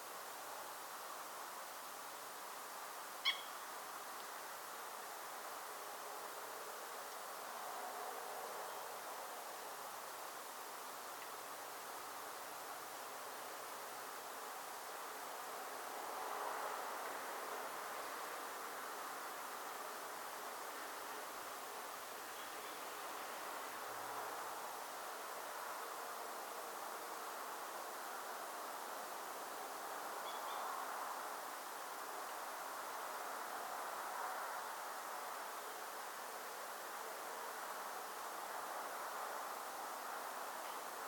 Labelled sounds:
Eurasian Coot (Fulica atra)
- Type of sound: nocturnal flight call